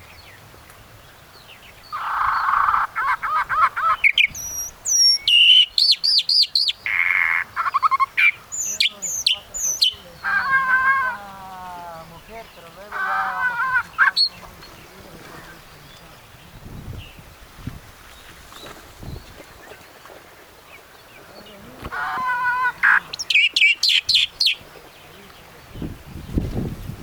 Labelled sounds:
Long-tailed Mockingbird (Mimus longicaudatus)
- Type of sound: song